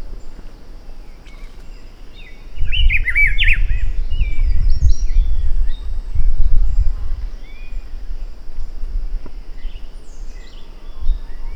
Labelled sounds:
Rufous-browed Peppershrike (Cyclarhis gujanensis)
- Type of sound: song
- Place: Puntarenas, Costa Rica
- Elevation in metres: 1400
- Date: 2013-05-27 08:20